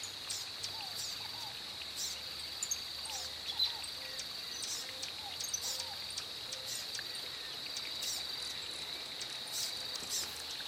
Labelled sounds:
Red-legged Honeycreeper (Cyanerpes cyaneus)
- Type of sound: alarm call
- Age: adult
- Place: Caturaí-Goiás Rio dos peixes, Brazil
- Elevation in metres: 700
- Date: 2023-05-07 7:49
- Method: in the hand